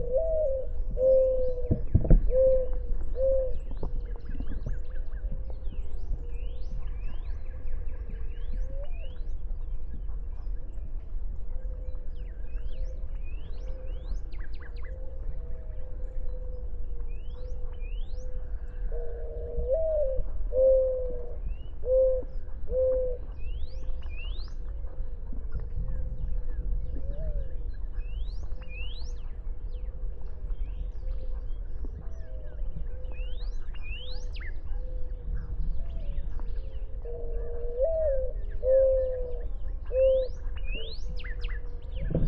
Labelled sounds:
Mourning Dove (Zenaida macroura)
- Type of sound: song
- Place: General Bravo, Nuevo León, Mexico
- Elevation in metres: 260
- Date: 2017-07-16 08:00